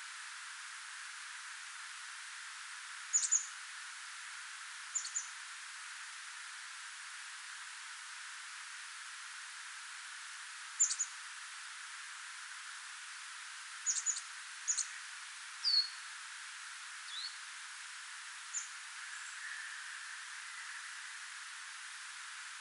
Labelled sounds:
Coal Tit (Periparus ater)
- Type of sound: call